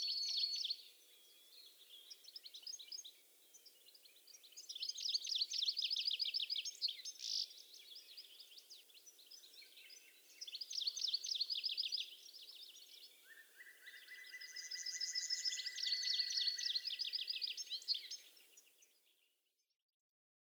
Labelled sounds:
European Goldfinch (Carduelis carduelis)
- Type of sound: song